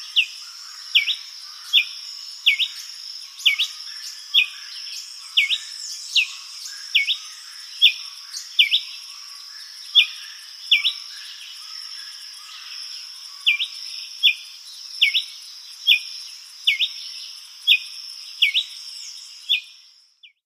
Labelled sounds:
Ruby-crowned Tanager (Tachyphonus coronatus)
- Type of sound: song